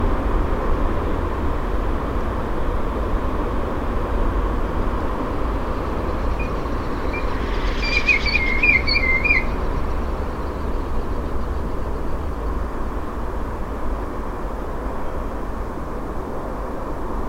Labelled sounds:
European Golden Plover (Pluvialis apricaria)
- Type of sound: flight call, nocturnal flight call
- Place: Biggleswade, Central Bedfordshire, England, United Kingdom
- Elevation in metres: 30
- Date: 2023-03-27 21:21